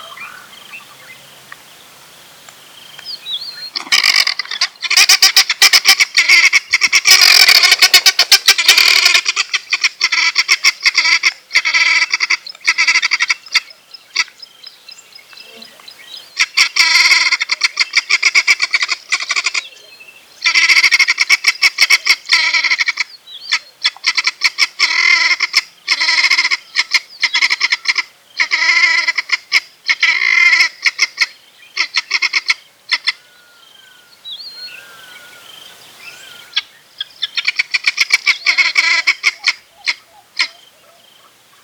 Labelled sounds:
Helmeted Guineafowl (Numida meleagris)
- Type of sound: call